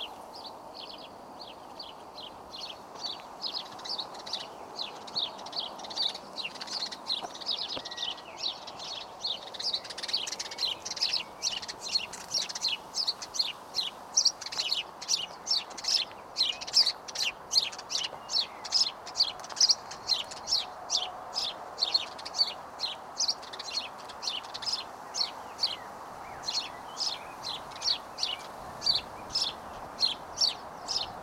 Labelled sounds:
House Sparrow (Passer domesticus)
- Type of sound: call
- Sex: female, male
- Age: adult
- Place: Arrondissement d'Avranches (near Le Val-Saint-Père), Manche, Normandie, France
- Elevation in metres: 10
- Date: 2023-05-26 16:30